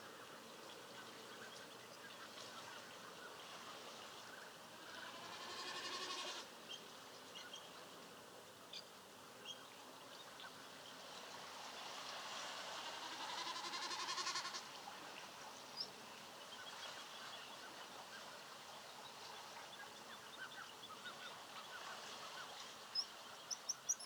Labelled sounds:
Black Guillemot (Cepphus grylle)